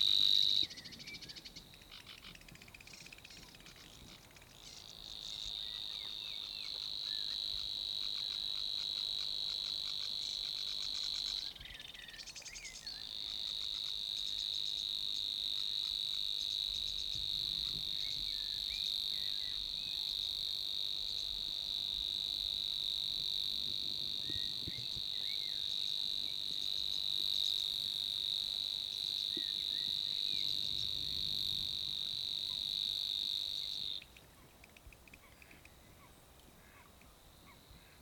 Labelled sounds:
Savi's Warbler (Locustella luscinioides)
- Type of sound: song